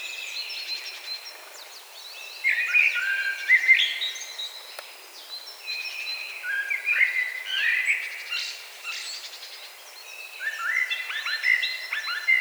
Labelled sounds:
Common Blackbird (Turdus merula)
- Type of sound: song